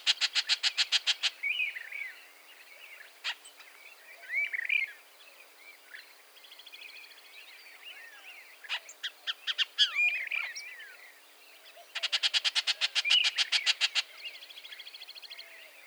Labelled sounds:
Bullock's Oriole (Icterus bullockii)